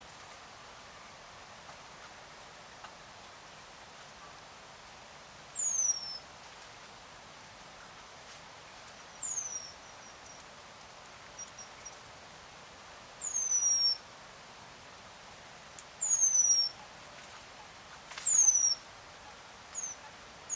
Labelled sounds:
Eurasian Penduline Tit (Remiz pendulinus)
- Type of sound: call
- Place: Vega Media (near Finca Maximino), Murcia, Región de Murcia, Spain
- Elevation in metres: 120
- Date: 2022-10-10